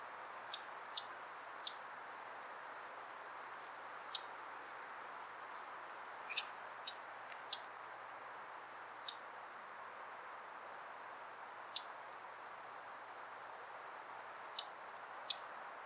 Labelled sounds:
Dusky Warbler (Phylloscopus fuscatus)
- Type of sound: call
- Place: Utrecht, Utrecht, Utrecht, Netherlands
- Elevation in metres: 0
- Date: 2022-10-26 14:05